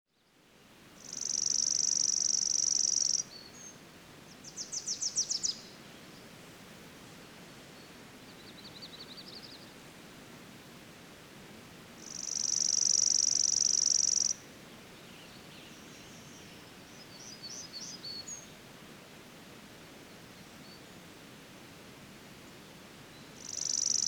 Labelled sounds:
Chipping Sparrow (Spizella passerina)
- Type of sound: song
- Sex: male
- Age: adult
- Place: Squamish-Lillooet A (near Pavilion), Squamish-Lillooet, British Columbia, Canada
- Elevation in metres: 1000
- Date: 1996-06-02 07:30
- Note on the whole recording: Sennheiser stereo mics with Marantz tape deck